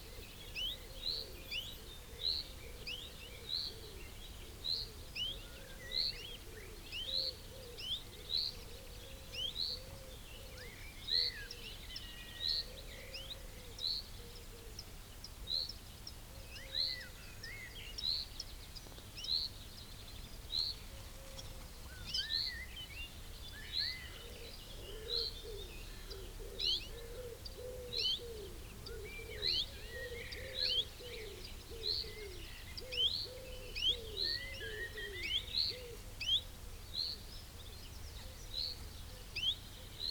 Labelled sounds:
Common Chiffchaff (Phylloscopus collybita)